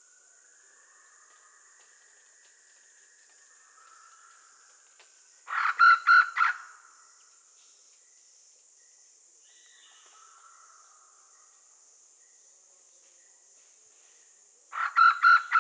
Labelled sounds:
Grey Peacock-Pheasant (Polyplectron bicalcaratum)
- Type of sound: song